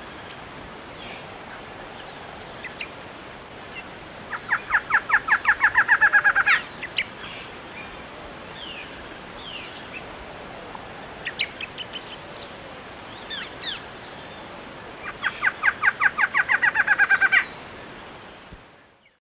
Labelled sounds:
Barred Antshrike (Thamnophilus doliatus)
- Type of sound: song